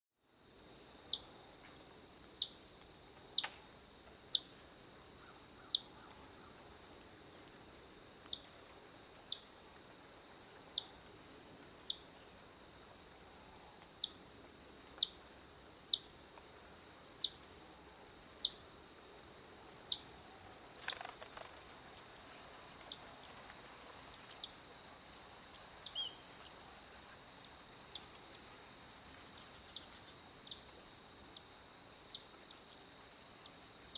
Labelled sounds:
Eastern Phoebe (Sayornis phoebe)
- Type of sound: call, flight call
- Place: River Lakes Conservation Area near Viera, Brevard Co, Florida, United States
- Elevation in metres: 0
- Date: 2016-11-27 08:01
- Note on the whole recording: at first it was very close, then it called in flight a couple of times at it flew a litle further, it then called from its farther perch, it called in flight as it flew away at the end